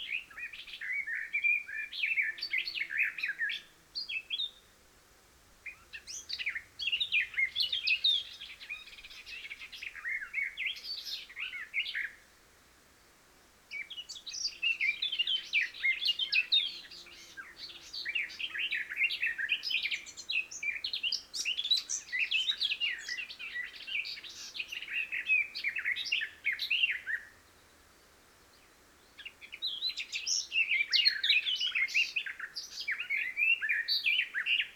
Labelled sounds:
Garden Warbler (Sylvia borin)